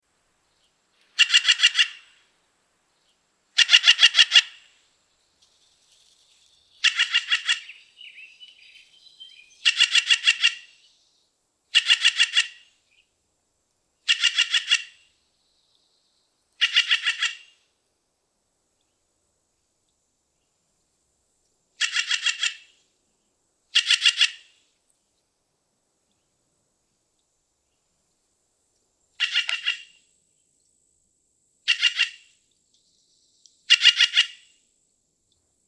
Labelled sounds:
Tufted Jay (Cyanocorax dickeyi)
- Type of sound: call
- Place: Durango Highway KM216, Sinaloa, Mexico
- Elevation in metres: 1900
- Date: 2015-06-03 10:30
- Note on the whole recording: natural vocalization; calls from one of a flock of five or six birds moving low through dense pine-oak woodland